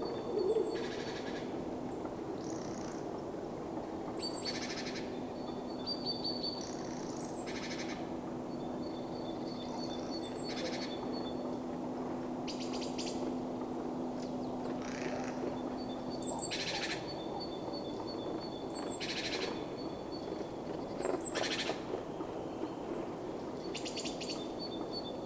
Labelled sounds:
Stock Dove (Columba oenas)
- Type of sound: song